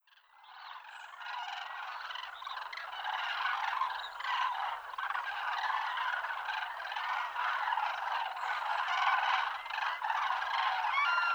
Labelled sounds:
Common Crane (Grus grus)
- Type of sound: call
- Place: Campuzan, Hautes-Pyrénées, Occitanie, France
- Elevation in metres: 260
- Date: 2020-01-02 09:58